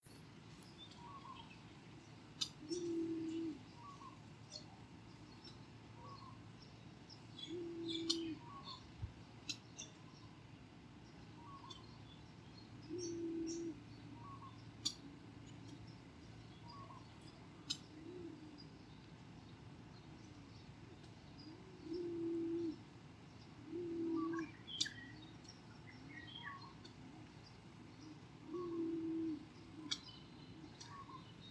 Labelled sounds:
Torresian Imperial Pigeon (Ducula spilorrhoa)
- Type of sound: call
- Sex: female, male
- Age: adult
- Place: Cairns, Queensland, Australia
- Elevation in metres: 0
- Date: 2019-12-24 05:55
- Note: pair vocalising together: one making low-pitched 'woo', the other making a high-pitched 'tchk'